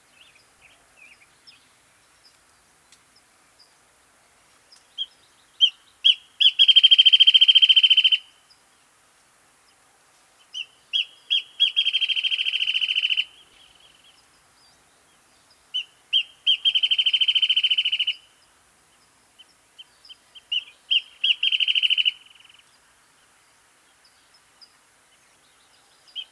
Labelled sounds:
Wrentit (Chamaea fasciata)
- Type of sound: song